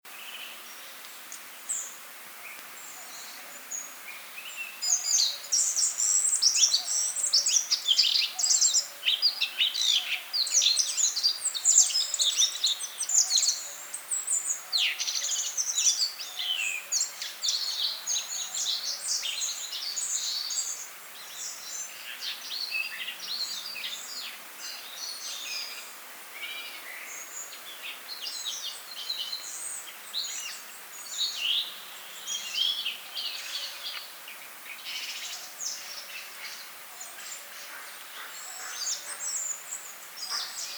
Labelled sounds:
Dark-sided Flycatcher (Muscicapa sibirica)
- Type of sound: song
- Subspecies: sibirica
- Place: Terelj, Erdene, Töv, Mongolia
- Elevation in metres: 1500
- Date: 2017-06-09 06:39